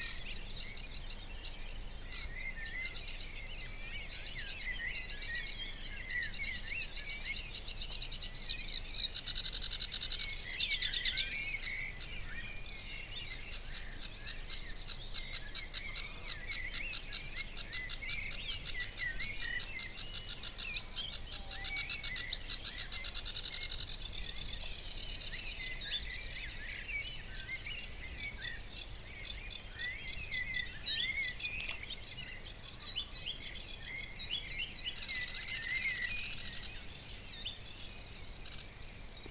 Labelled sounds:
Sedge Warbler (Acrocephalus schoenobaenus)
- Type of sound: song